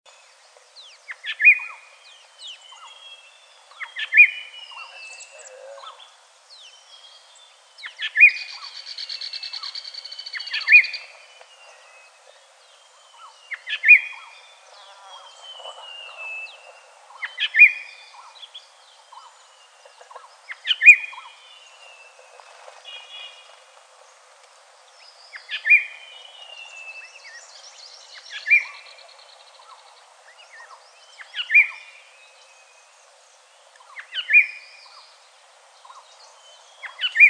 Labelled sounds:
Black-headed Shrike-babbler (Pteruthius rufiventer)
- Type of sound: song
- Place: Mindat, Chin State, Myanmar
- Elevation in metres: 2500
- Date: 2018-04-02 12:30